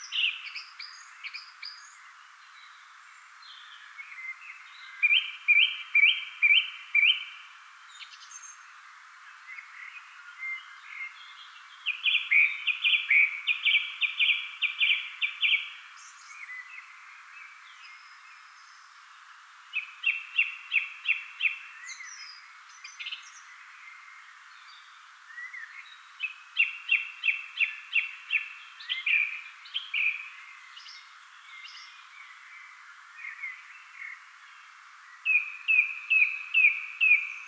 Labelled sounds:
Song Thrush (Turdus philomelos)
- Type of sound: song